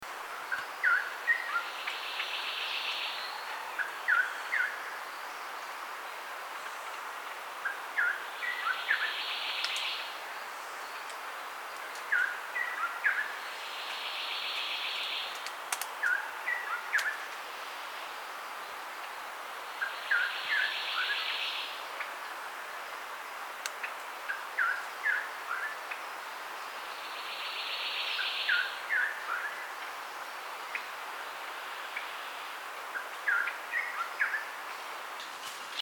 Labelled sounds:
Stripe-faced Greenbul (Arizelocichla striifacies)
- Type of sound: song
- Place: Vicongwa Camp area, Udzungwa NP, Iringa Region, Tanzania
- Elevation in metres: 1360
- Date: 2017-10-07 06:02